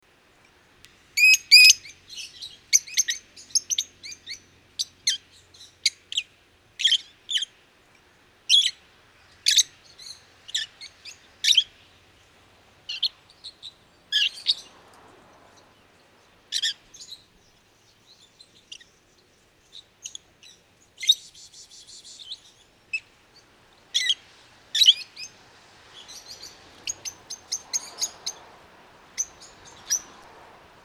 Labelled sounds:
Rosy-faced Lovebird (Agapornis roseicollis)
- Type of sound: call
- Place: Encanto Park, Phoenix, Maricopa Co., Arizona, United States
- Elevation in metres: 340
- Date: 2014-08-28 09:50
- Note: natural vocalization; calls from the same pair as in XC267027, perched near the top of a palm tree